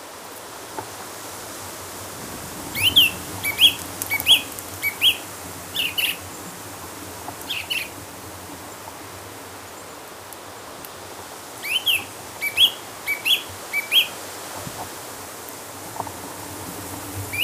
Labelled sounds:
Song Thrush (Turdus philomelos)
- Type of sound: song